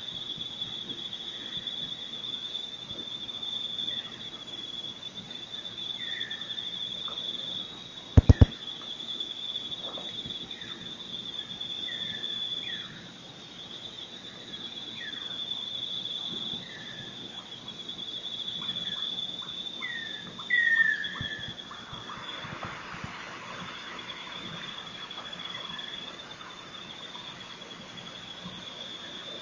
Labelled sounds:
Pauraque (Nyctidromus albicollis)
- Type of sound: calls? song?